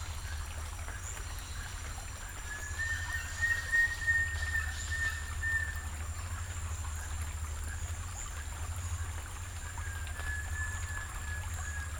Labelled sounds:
Streak-chested Antpitta (Hylopezus perspicillatus)
- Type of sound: song